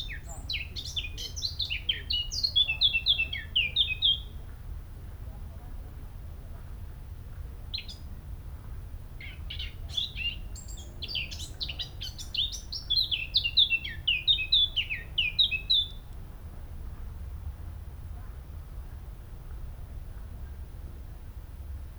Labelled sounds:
Eurasian Blackcap (Sylvia atricapilla)
- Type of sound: song